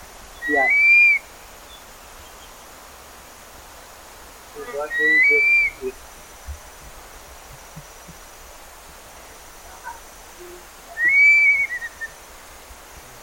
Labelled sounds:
Philippine Serpent Eagle (Spilornis holospilus)
- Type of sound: flight call
- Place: Mount Kitanglad, Mindanao, Philippines
- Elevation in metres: 2500
- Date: 2015-01-20 11:30